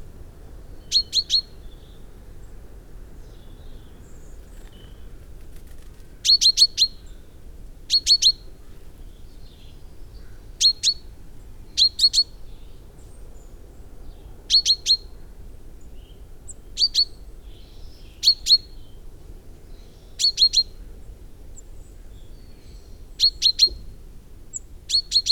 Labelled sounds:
Great Tit (Parus major)
- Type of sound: call